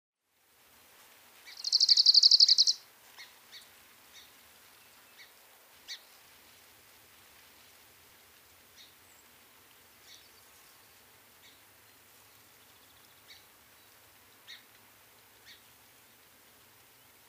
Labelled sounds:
Orange-crowned Warbler (Leiothlypis celata)
- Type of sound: song
- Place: west end of Monument Rd, Tijuana River Valley, San Diego Co, California, United States
- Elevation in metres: 10
- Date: 2012-03-03 12:33